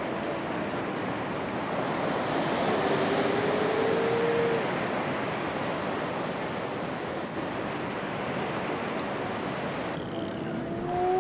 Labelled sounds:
Wedge-tailed Shearwater (Ardenna pacifica)
- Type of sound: call